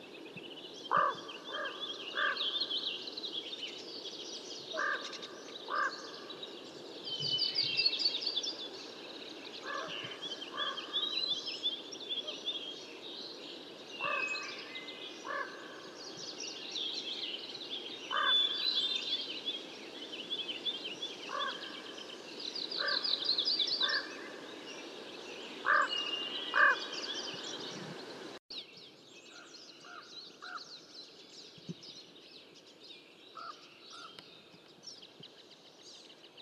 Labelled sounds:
Northern Raven (Corvus corax)
- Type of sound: call